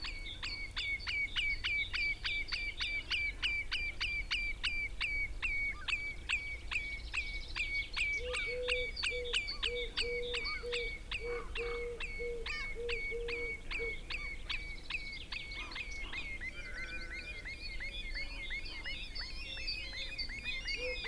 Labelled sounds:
Common Redshank (Tringa totanus)